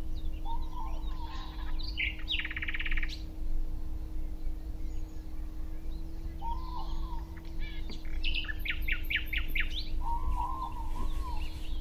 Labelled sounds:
Common Nightingale (Luscinia megarhynchos)
- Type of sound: song